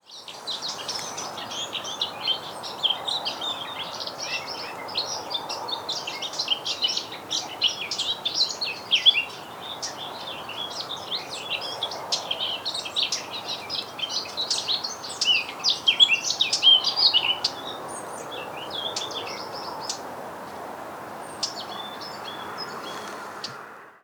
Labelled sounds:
Eurasian Blackcap (Sylvia atricapilla)
- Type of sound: call, song
- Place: Ribeira da Assêca - Ponte São Domingos, Tavira, Faro, Portugal
- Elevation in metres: 10
- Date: 2022-02-04 16:32